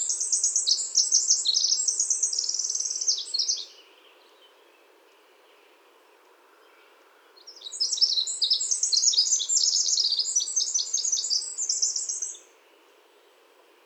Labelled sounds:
Pacific Wren (Troglodytes pacificus)
- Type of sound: song